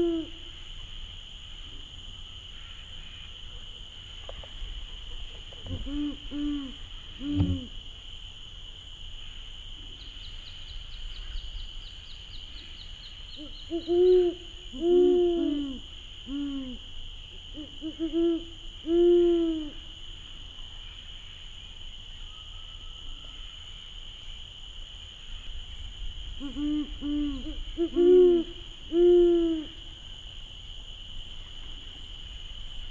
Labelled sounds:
Great Horned Owl (Bubo virginianus)